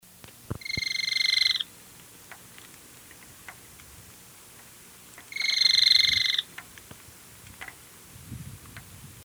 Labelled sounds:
Loja Tapaculo (Scytalopus androstictus)
- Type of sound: call
- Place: Zamora-Chinchipe: Quebrada Calderón, upper Río Isimanchi, Cordillera Las Lagunillas, Ecuador
- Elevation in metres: 3300
- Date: 1992-11-09 09:45
- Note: Tape ref. LXIA 181-185